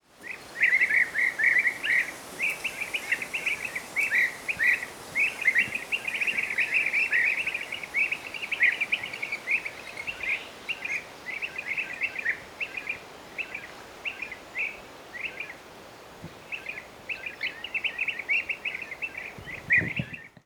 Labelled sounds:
European Bee-eater (Merops apiaster)
- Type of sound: begging call, call, flight call, hatchling or nestling
- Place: observatorio del acebrón, el rocío, huelva, andalucía, Spain
- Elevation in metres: 10
- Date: 2022-07-02 16:18